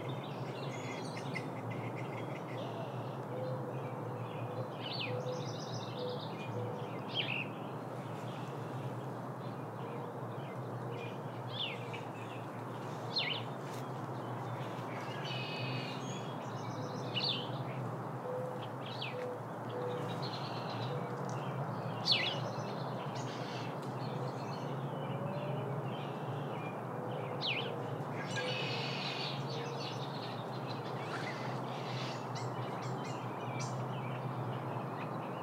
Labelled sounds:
Plumbeous Vireo (Vireo plumbeus)
- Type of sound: song